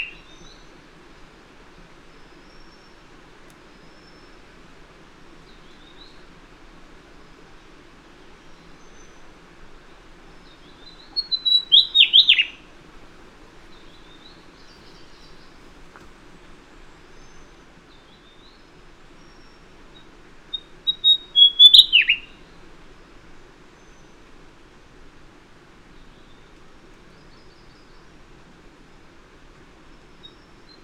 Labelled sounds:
Grey-bellied Tesia (Tesia cyaniventer)